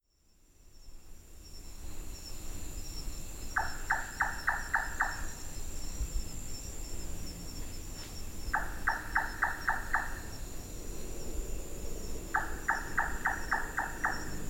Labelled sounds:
Large-tailed Nightjar (Caprimulgus macrurus)
- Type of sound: song
- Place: Ole Nasi, near Soe, West Timor, Indonesia
- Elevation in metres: 500
- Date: 2016-10-11 19:30